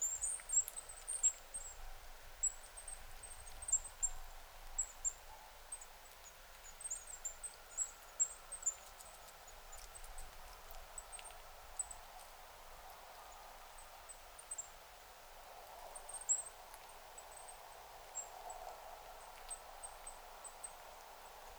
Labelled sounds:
Goldcrest (Regulus regulus)
- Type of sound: call